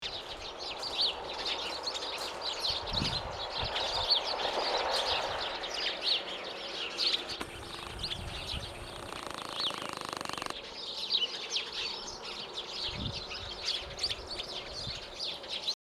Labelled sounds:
Eurasian Tree Sparrow (Passer montanus)
- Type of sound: call, song
- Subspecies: montanus
- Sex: female, male
- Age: adult
- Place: Toky, Pidvolochys'kyi district, Ternopil's'ka oblast, Ukraine
- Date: 2021-02-25 13:39